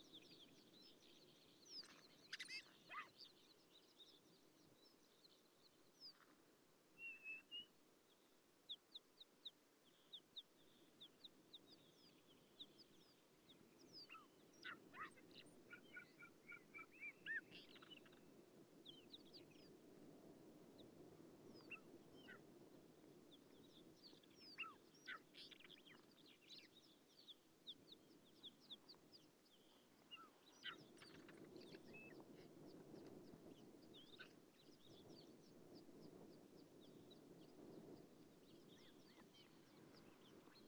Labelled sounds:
Isabelline Wheatear (Oenanthe isabellina)